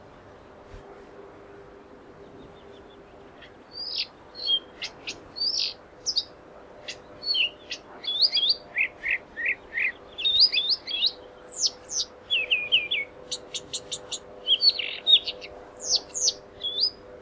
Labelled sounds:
Blyth's Reed Warbler (Acrocephalus dumetorum)
- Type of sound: song